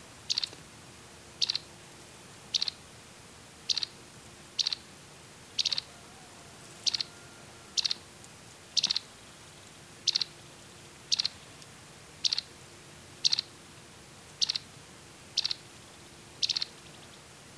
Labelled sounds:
White-throated Tyrannulet (Mecocerculus leucophrys)
- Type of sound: dawn song